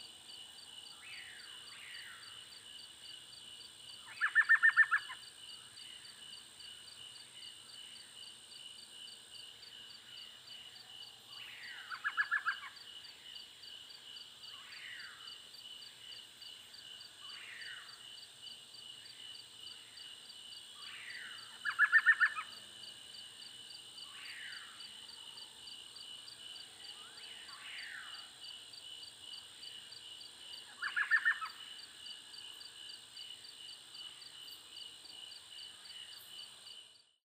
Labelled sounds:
Elf Owl (Micrathene whitneyi)
- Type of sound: song